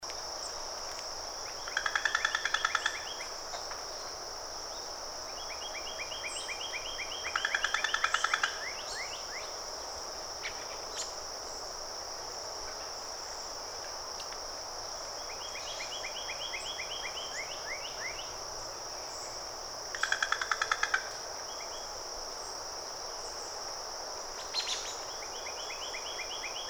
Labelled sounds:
American Crow (Corvus brachyrhynchos)
- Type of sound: rattle
- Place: Elkins Park, PA, United States
- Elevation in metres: 60
- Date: 2015-08-07 06:30